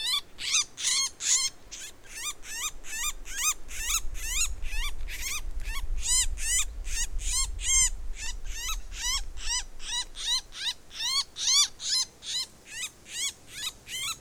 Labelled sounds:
Red-backed Shrike (Lanius collurio)
- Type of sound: call